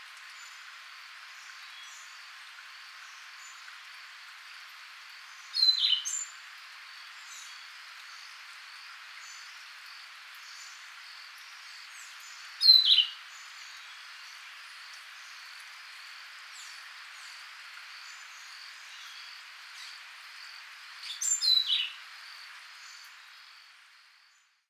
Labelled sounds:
Orange-billed Nightingale-Thrush (Catharus aurantiirostris)
- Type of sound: song